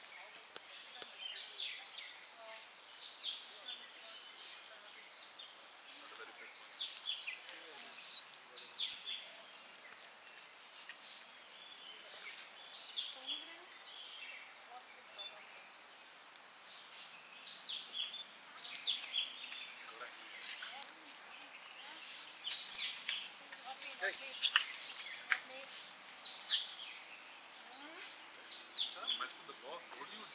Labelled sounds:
Tytler's Leaf Warbler (Phylloscopus tytleri)
- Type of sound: call
- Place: Nandi Hills, Chikballapur, Karnataka, India
- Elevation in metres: 1400
- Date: 2016-11-28 08:00